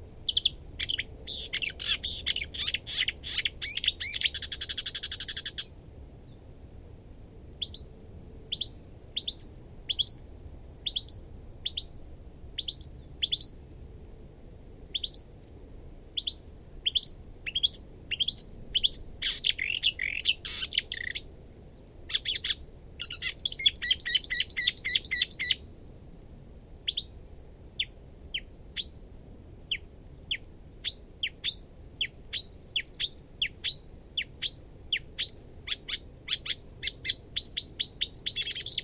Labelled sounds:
Marsh Warbler (Acrocephalus palustris)
- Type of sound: song